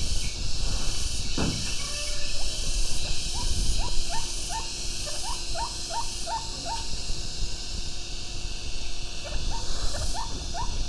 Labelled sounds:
White-breasted Waterhen (Amaurornis phoenicurus)
- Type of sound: song